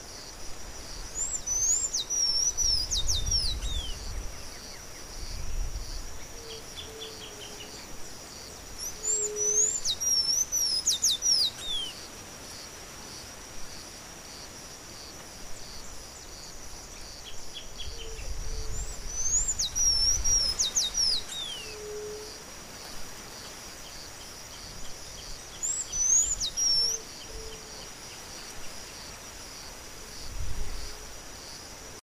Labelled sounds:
Sayaca Tanager (Thraupis sayaca)